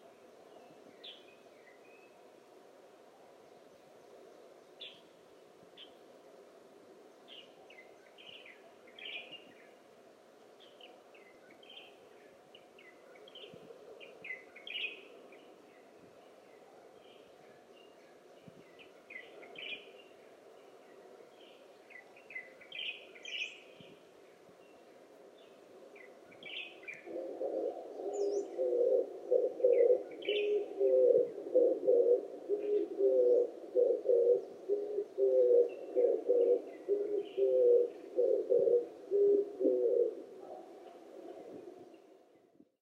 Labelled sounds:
Oriental Turtle Dove (Streptopelia orientalis)
- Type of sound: song